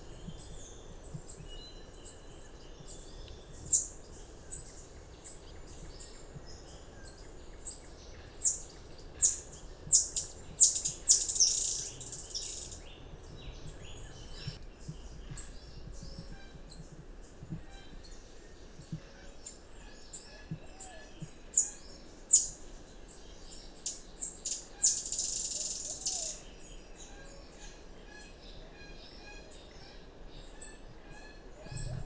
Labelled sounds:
Dusky Bush Tanager (Chlorospingus semifuscus)
- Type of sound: song